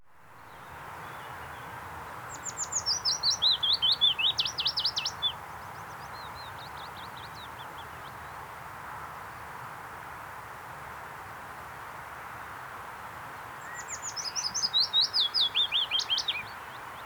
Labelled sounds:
Willow Warbler (Phylloscopus trochilus)
- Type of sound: song
- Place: Gemeinde Mäder (near Mäder), Feldkirch District, Vorarlberg, Austria
- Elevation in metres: 420
- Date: 2022-05-01 09:00
- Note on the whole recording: ZOOM H4n Pro unmodified, normalized -10dB